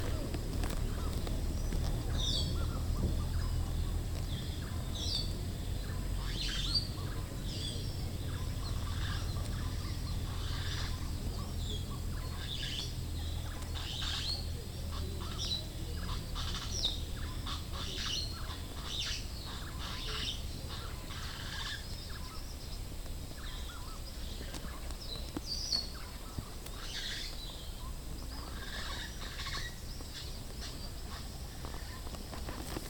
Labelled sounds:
Long-tailed Glossy Starling (Lamprotornis caudatus)
- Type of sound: call, song
- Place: Mole Park HQ waterhole, West Gonja, Northern Region, Ghana
- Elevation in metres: 140
- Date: 2022-04-03 10:00
- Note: Singing really well from shrubby bushes near the waterhole, I was surprised at the variety of notes, some rather parrot-like